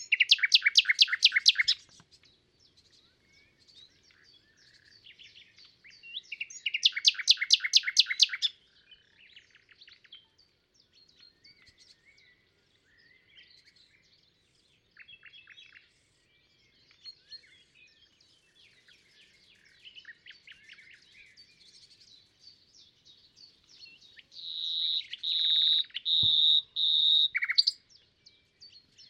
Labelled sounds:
Common Nightingale (Luscinia megarhynchos)
- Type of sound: song